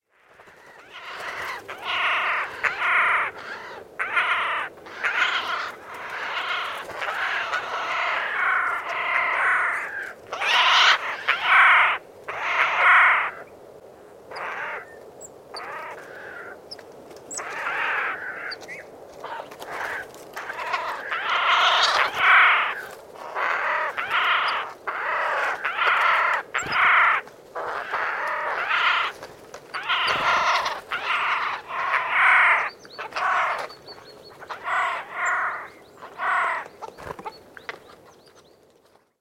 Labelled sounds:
Eurasian Jay (Garrulus glandarius)
- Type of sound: call
- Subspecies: glandarius
- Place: Vehniä, Laukaa, Central Finland, Finland
- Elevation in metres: 200
- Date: 2010-03-24 07:00